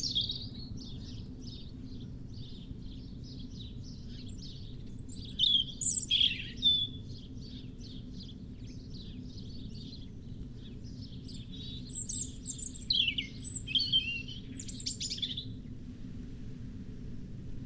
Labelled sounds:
European Robin (Erithacus rubecula)
- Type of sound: song